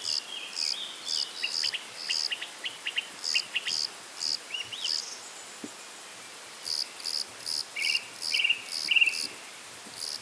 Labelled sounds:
Song Thrush (Turdus philomelos)